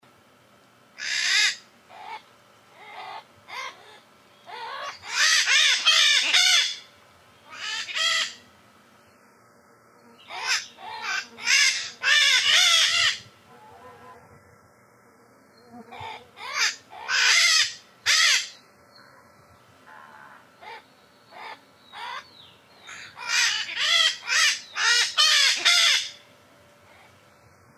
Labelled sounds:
Red-shouldered Macaw (Diopsittaca nobilis)
- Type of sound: call
- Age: adult
- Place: Fazenda Fartura, Santana do Araguaia, Pará, Brazil
- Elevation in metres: 200
- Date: 2022-05-29 14:30
- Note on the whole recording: A few perched birds